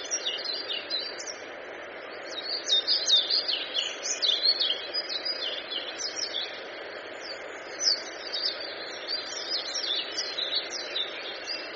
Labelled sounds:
European Pied Flycatcher (Ficedula hypoleuca)
- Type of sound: song